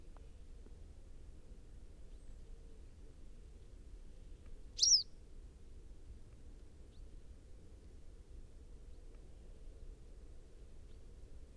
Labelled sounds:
Western Yellow Wagtail (Motacilla flava)
- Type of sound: call, flight call
- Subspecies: flavissima
- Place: Ryedale District (near West Heslerton), North Yorkshire, England, United Kingdom
- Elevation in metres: 160
- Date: 2018-07-24 05:50